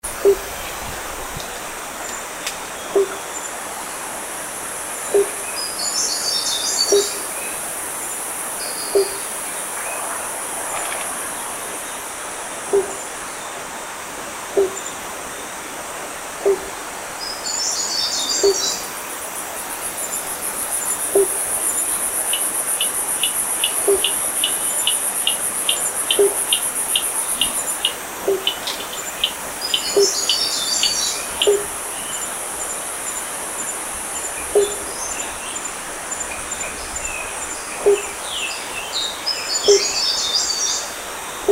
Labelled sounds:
Short-legged Ground Roller (Brachypteracias leptosomus)
- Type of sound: song
- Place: Chez Arol, Masoala NP, Madagascar
- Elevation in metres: 200
- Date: 2013-12-08 11:00